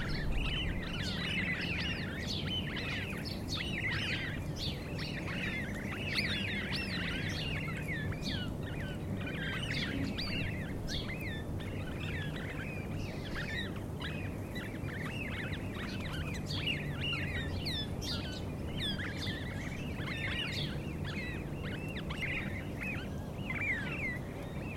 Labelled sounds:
Grey Hypocolius (Hypocolius ampelinus)
- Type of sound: call